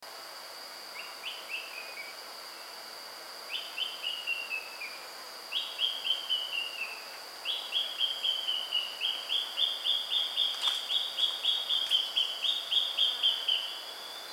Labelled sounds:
Philippine Hawk-Cuckoo (Hierococcyx pectoralis)
- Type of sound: song
- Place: Mindanao; Mt. Kitanglad, Philippines
- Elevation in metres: 1550
- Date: 2010-04-15